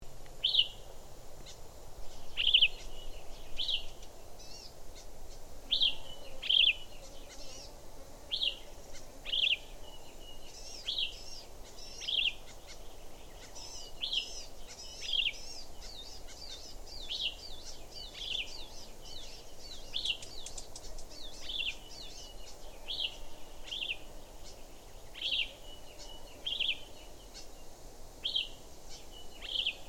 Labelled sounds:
Sombre Greenbul (Andropadus importunus)
- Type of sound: song
- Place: Tent with a view' lodge, Saadani, Tanzania
- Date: 2008-01-06
- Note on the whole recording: subdued song